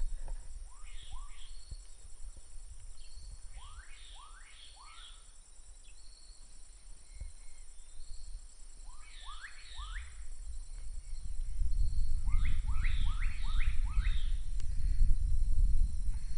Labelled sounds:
Black-capped Donacobius (Donacobius atricapilla)
- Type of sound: duet